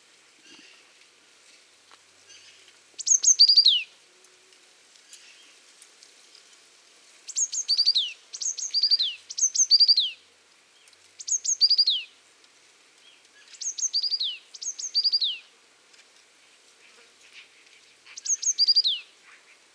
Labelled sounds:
Azure Tit (Cyanistes cyanus)
- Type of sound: song